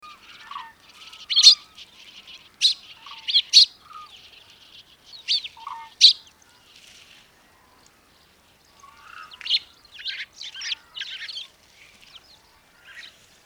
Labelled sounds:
Eurasian Tree Sparrow (Passer montanus)
- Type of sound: call
- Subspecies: saturatus
- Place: Arasaki Crane Center, Kagoshima Prefecture, Japan
- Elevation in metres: 0
- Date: 2013-12-21 09:10
- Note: natural vocalizations; calls from a male bird that was part of a large (about 50 birds) flock that was perched in a brushy gully surrounded by open fields. While giving these calls the male bird was perched up prominently while most of the flock was hidden